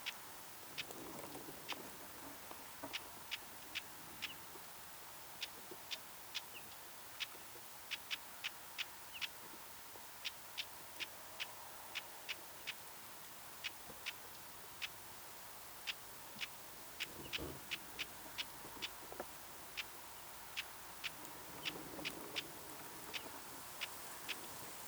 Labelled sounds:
Booted Warbler (Iduna caligata)